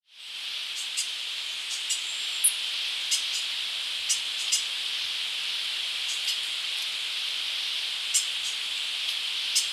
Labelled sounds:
Slaty Gnateater (Conopophaga ardesiaca)
- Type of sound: call
- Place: Manu Andean Slope, Cuzco, Peru
- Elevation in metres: 1000
- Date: 1995-06-27 07:00
- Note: ID certainty 100%. (Archiv. tape 30 side A track 11 seq. A)